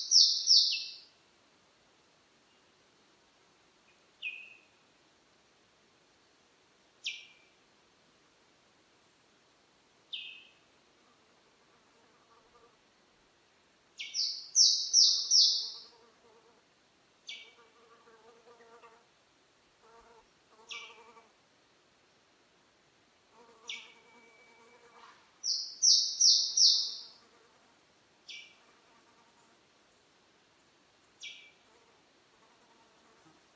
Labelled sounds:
Rufous Scrubbird (Atrichornis rufescens)
- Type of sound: alarm call